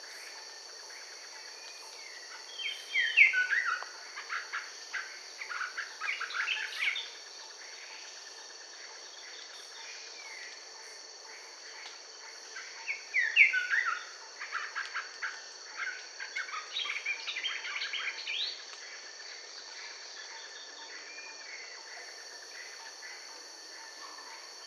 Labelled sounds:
Little Greenbul (Eurillas virens)
- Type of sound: song
- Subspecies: virens
- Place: Mainaro, Kibale National Park, Kamwenge, Western Region, Uganda
- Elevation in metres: 1200
- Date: 2013-03-17 09:00
- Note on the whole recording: Singing from dense vine tangles ~7 high inside forest